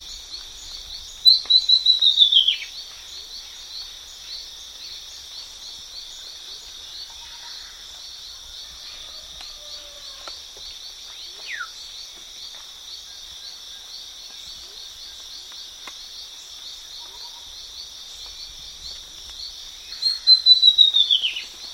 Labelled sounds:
Southern Chestnut-tailed Antbird (Sciaphylax hemimelaena)
- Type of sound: song
- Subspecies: hemimelaena
- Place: Lago Lindo, San Martin, Peru
- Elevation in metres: 650
- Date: 2014-05-21 08:30